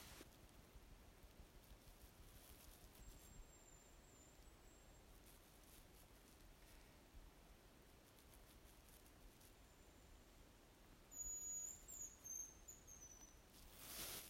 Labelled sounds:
Hazel Grouse (Tetrastes bonasia)
- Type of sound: song
- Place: Örnsköldsvik Municipality, Västernorrlands län, Sweden
- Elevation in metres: 200
- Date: 2019-10-05 12:30